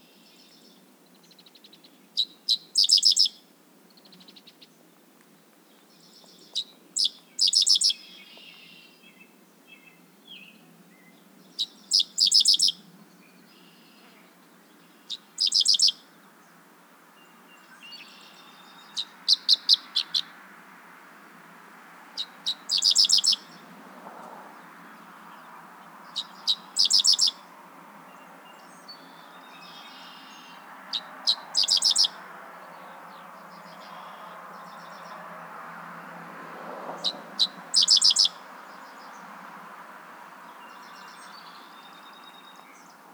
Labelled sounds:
Dickcissel (Spiza americana)
- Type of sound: song